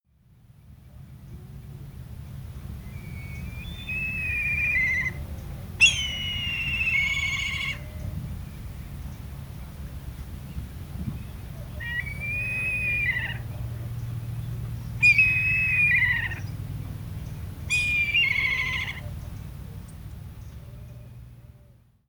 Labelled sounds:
Black Kite (Milvus migrans)
- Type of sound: call
- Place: Aljarafe (near Aznalcázar), Sevilla, Andalucía, Spain
- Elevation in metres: 0
- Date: 2018-08-07 07:56